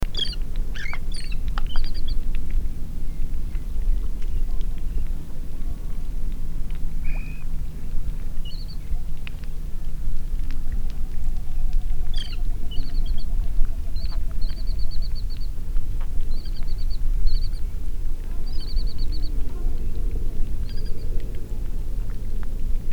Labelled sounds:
Lesser Crested Tern (Thalasseus bengalensis)
- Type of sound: call
- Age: adult, juvenile
- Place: Antsiranana Urban, Antsiranana Province, Madagascar
- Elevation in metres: 0
- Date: 2021-02-26 09:35